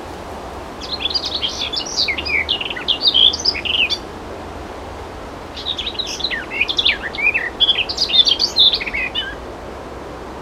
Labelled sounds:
Garden Warbler (Sylvia borin)
- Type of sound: song